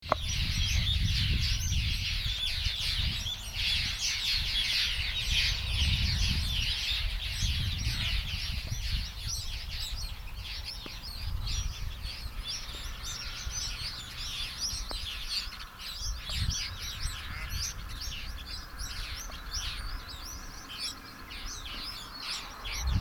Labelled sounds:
South African Cliff Swallow (Petrochelidon spilodera)
- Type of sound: call
- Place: Prosesspruit on Jagersfontein rd, Jagersfontein, Free State, South Africa
- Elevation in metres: 1300
- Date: 2019-02-09 08:30